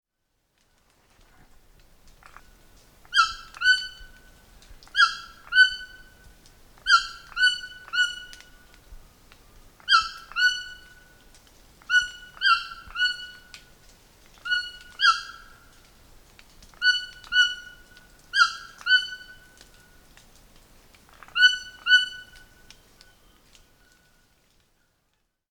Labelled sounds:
White-throated Toucan (Ramphastos tucanus)
- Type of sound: song
- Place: Lambari D'Oeste - Mato Grosso, Brazil
- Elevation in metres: 186
- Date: 2012-07-15 09:17